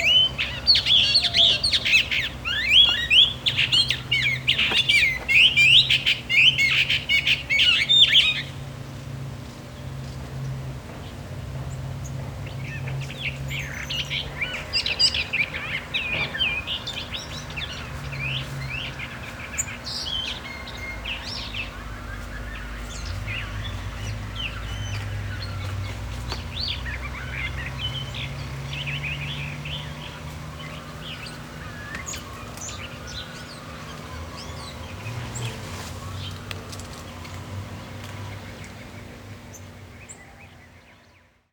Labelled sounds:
Grey Thrasher (Toxostoma cinereum)
- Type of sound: song